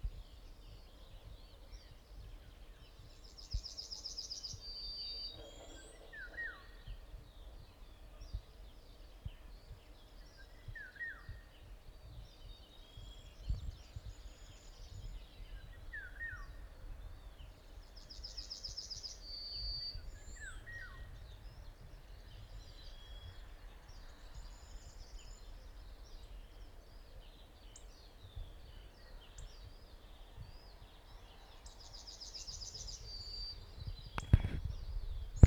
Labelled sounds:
Eurasian Golden Oriole (Oriolus oriolus)
- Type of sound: song